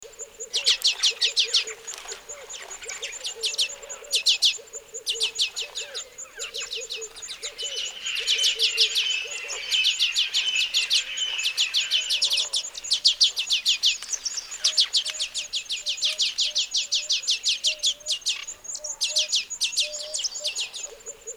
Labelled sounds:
Yellow-throated Seedeater (Crithagra flavigula)
- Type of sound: call
- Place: Melka Ghebdu, Ethiopia
- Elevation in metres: 1300
- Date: 2014-12-21 16:50
- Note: natural vocalization; calls from a flock of at least 20 birds moving along the slope of a small but steep drainage covered with seeding flower heads